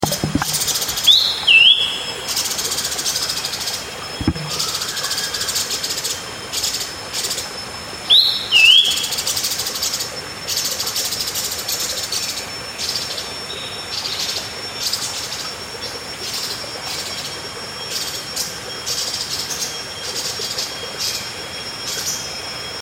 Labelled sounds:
Horsfield's Babbler (Malacocincla sepiaria)
- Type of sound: call, song
- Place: Rainforest Discovery Center, Forest Trail, Sepilok, Sandakan, Sabah, Malaysia
- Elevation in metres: 20
- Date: 2014-06-22 11:10